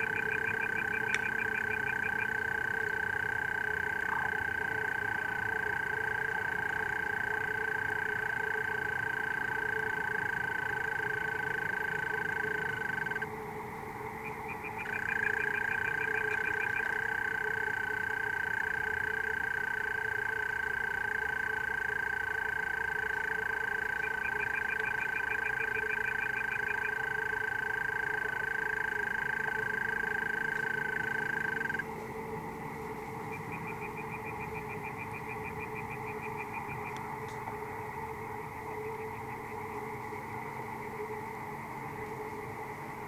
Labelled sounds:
European mole cricket (Gryllotalpa gryllotalpa)
- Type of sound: calling song